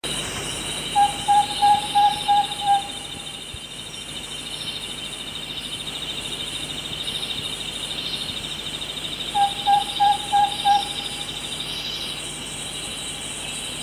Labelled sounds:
Rainforest Scops Owl (Otus rutilus)
- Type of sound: song
- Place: ca 4.5 km NNE of Perinet, Toamasina Prov., Madagascar
- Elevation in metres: 950
- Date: 2001-11-15